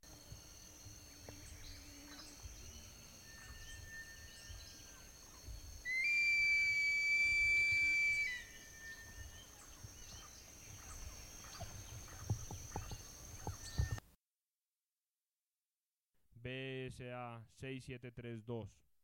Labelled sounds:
Great Black Hawk (Buteogallus urubitinga)
- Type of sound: song
- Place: PNN Chiribiquete, Solano, Caquetá, Colombia
- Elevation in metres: 350
- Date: 2001-02-01